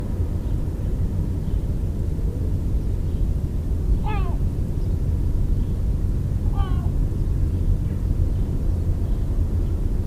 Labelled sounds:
Great Black-backed Gull (Larus marinus)
- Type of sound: call
- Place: 's-Gravenzande, Westland, Zuid-Holland, Netherlands
- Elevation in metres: 0
- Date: 2021-06-14 08:18